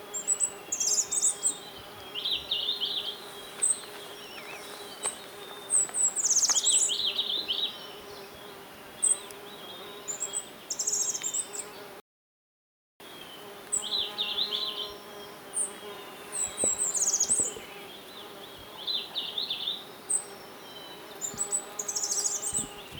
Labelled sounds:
Ferruginous Flycatcher (Muscicapa ferruginea)
- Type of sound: call, song
- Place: Taiwan, Chiayi County, Taiwan Province
- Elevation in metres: 2900
- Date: 2018-05-22 07:12